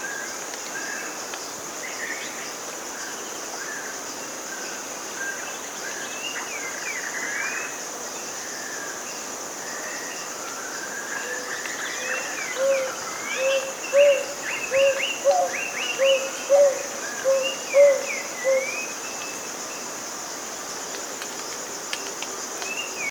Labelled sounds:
Narina Trogon (Apaloderma narina)
- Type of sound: song